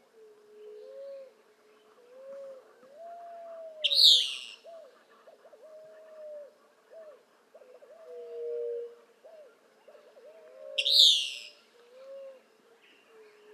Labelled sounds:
Thick-billed Kingbird (Tyrannus crassirostris)
- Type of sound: call